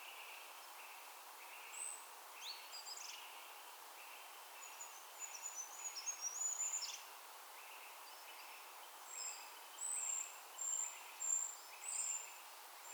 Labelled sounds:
Goldcrest (Regulus regulus)